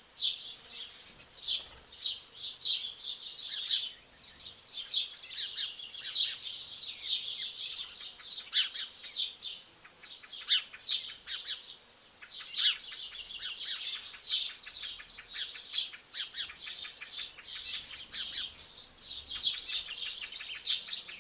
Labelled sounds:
House Sparrow (Passer domesticus)